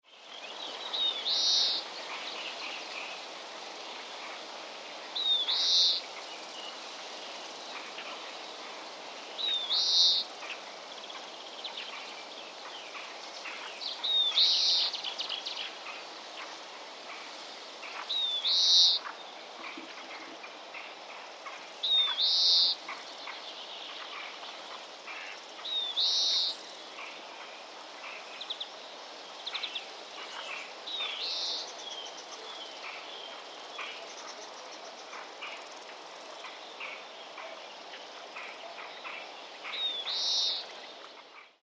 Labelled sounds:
European Greenfinch (Chloris chloris)
- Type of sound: Frogs chirping (Pelophylax perezi), song
- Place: Ribeiras do Támega, Tamaguelos, Oímbra, Galicia, Spain
- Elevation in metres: 360
- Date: 2022-05-13 17:30
- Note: Wheeze with descending previous note